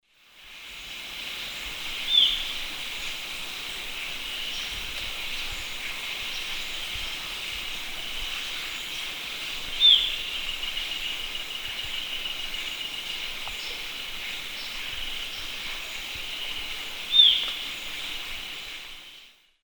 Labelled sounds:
Ochre-breasted Antpitta (Grallaricula flavirostris)
- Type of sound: song
- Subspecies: flavirostris
- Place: Napo: Volcán Sumaco, Ecuador
- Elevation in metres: 1660
- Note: Moore et al. 2013: Bird Sounds of Ecuador DVD intervals shortened